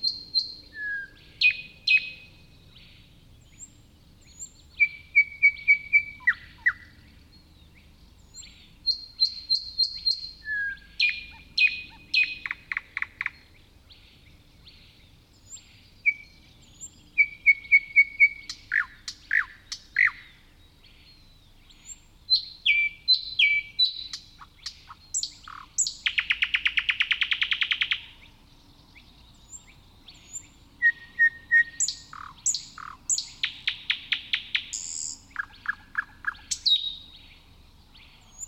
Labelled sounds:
Thrush Nightingale (Luscinia luscinia)
- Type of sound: song